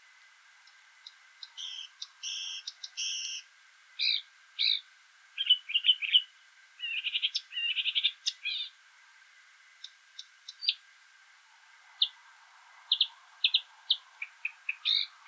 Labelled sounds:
Marsh Warbler (Acrocephalus palustris)
- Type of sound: song